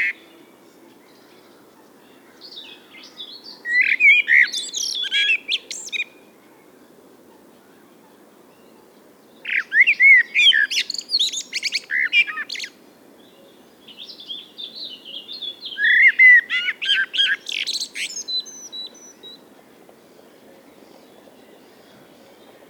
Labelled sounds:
Common Blackbird (Turdus merula)
- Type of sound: song